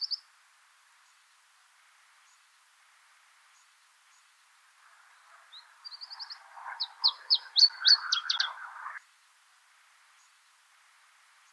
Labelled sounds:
Iberian Chiffchaff (Phylloscopus ibericus)
- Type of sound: song